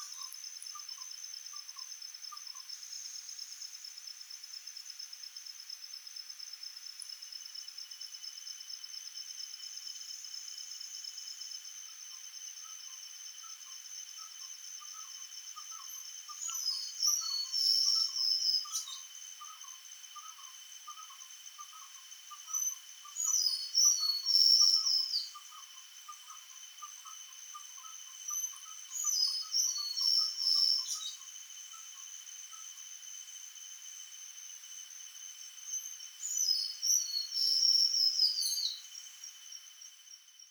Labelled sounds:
White-gorgeted Flycatcher (Anthipes monileger)
- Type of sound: song